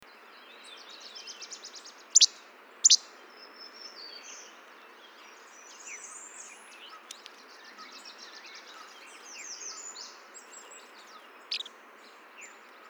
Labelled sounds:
Least Flycatcher (Empidonax minimus)
- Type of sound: song
- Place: Elsen's Hill, DuPage County, Illinois, United States
- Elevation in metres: 240
- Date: 2019-05-22 05:50